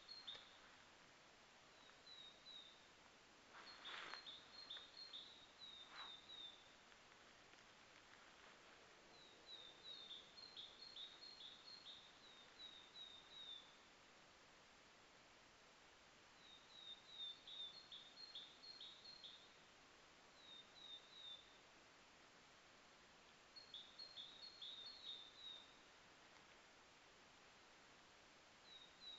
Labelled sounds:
Willow Tit (Poecile montanus)
- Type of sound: song